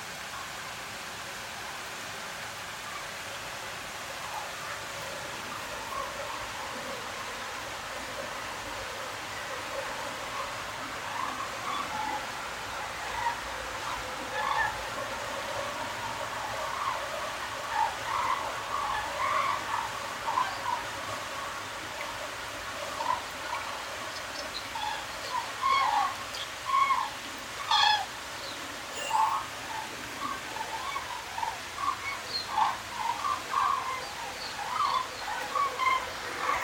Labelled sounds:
Common Crane (Grus grus)
- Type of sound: flight call